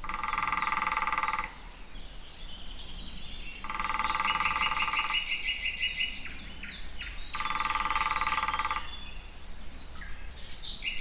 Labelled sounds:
Lesser Spotted Woodpecker (Dryobates minor)
- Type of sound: drumming